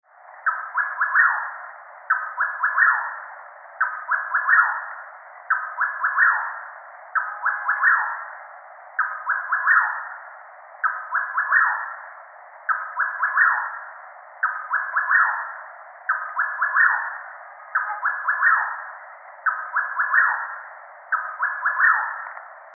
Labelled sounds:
Rufous Nightjar (Antrostomus rufus)
- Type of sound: song
- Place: Pipeline Road, Colon, Panama
- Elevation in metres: 100
- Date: 2005-03-15 5:00
- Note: pre-dawn song by road entrance